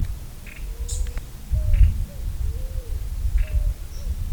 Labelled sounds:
Ochre-faced Tody-Flycatcher (Poecilotriccus plumbeiceps)
- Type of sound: call
- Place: Siderópolis, Santa Catarina state, Brazil
- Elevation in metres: 180
- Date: 2014-08-09 08:00